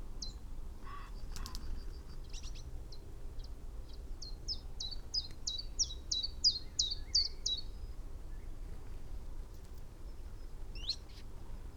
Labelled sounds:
Common Chiffchaff (Phylloscopus collybita)